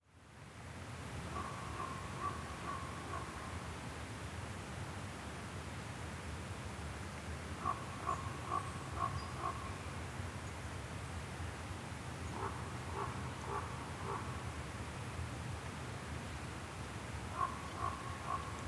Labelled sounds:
Northern Raven (Corvus corax)
- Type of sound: call, flight call
- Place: Naturpark Stromberg-Heuchelberg, Baden-Württemberg, Germany
- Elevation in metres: 340
- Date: 2019-12-28 15:08